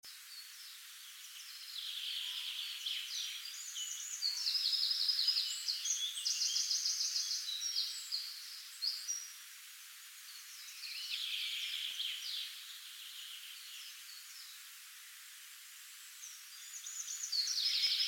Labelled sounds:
Eurasian Wren (Troglodytes troglodytes)
- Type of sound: song
- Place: Near Neuburg an d. Donau, Germany
- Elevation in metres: 370
- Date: 2015-05-09 05:00
- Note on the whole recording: "Part -B- of two parts" -- in mixed forest >>10 km south of 'Neuburg/Donau Bavaria Germany'<< sound was trapped ...."Vielen Dank an Hr. Maximilian R., der meinen recorder Vorort brachte!" --- "Part A of this bird" is XC246625